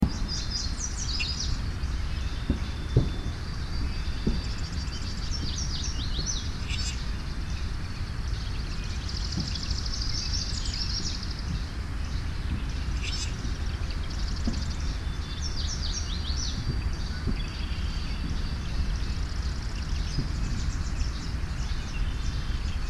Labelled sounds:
Common Grackle (Quiscalus quiscula)
- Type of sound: call
- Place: Wood Buffalo (near Fort McMurray), Division No. 16, Alberta, Canada
- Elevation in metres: 260
- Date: 2013-06-10 06:00